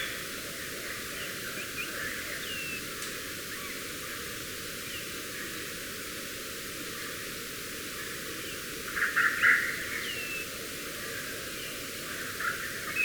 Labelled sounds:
Little Greenbul (Eurillas virens)
- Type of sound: song